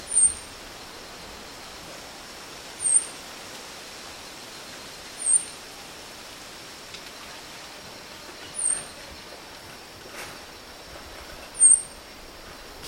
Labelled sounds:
Crimson-crowned Flowerpecker (Dicaeum nehrkorni)
- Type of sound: call
- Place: Gunung Mahawu, Minahasa, North Sulawesi, Indonesia
- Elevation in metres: 1300
- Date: 2013-09-25 08:00